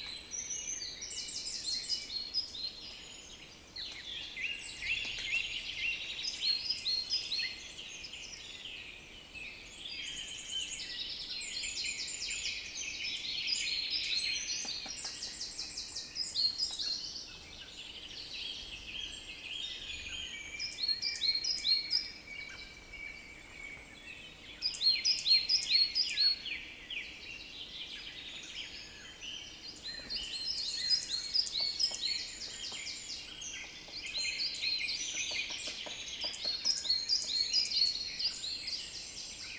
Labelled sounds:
Great Spotted Woodpecker (Dendrocopos major)